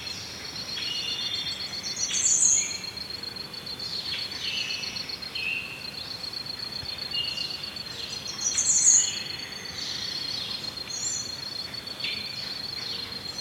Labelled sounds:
White-lored Warbler (Myiothlypis conspicillata)
- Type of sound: song